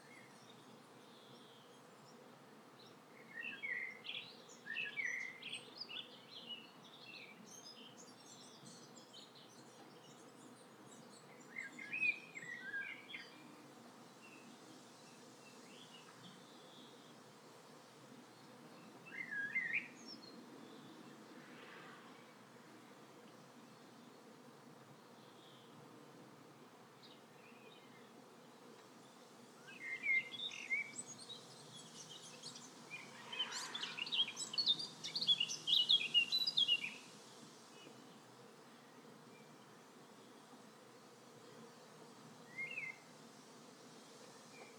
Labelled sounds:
Common Blackbird (Turdus merula)
- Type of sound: song